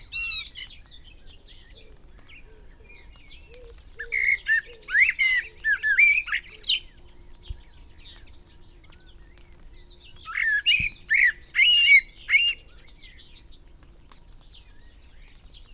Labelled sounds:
Common Blackbird (Turdus merula)
- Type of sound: song